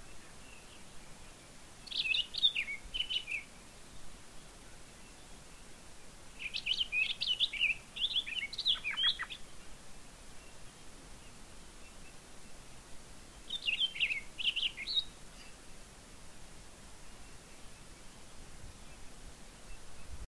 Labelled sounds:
Townsend's Solitaire (Myadestes townsendi)
- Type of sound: song